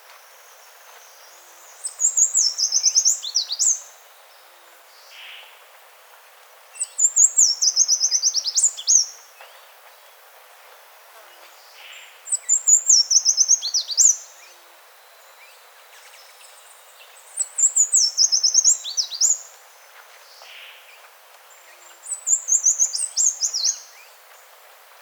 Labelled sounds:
Choco Vireo (Vireo masteri)
- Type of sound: song